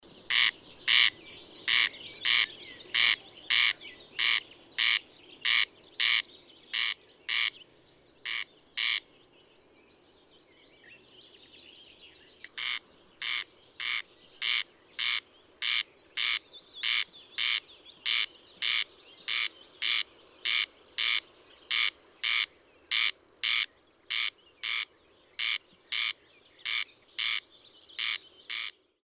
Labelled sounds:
Corn Crake (Crex crex)
- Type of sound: song
- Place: Bonnevaux, Doubs, Bourgogne Franche-Comté, France
- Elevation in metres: 850
- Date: 2008-05-11 06:30